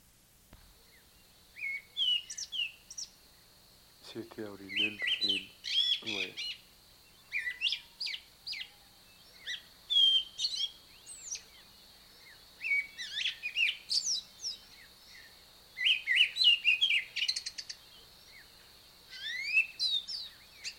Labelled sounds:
Great Thrush (Turdus fuscater)
- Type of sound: song
- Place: Parque Regional Barbas-Bremen, Filandia, Quindio. Sector Bremen-Buenos Aires, Colombia
- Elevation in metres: 1900
- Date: 2009-04-07 05:40